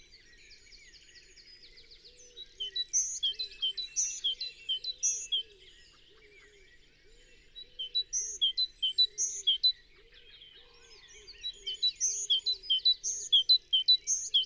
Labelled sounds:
Great Tit (Parus major)
- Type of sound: call